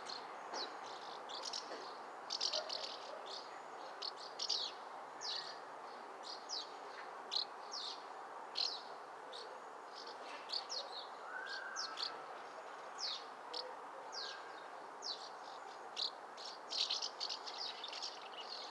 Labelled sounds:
Common House Martin (Delichon urbicum)
- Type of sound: flight call